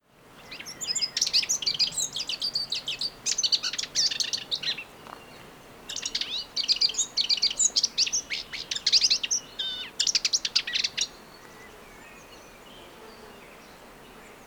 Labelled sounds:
Subalpine Warbler (Sylvia cantillans)
- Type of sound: song
- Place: Souel, Tarn, Occitanie, France
- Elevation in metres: 220
- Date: 2017-03-26 18:40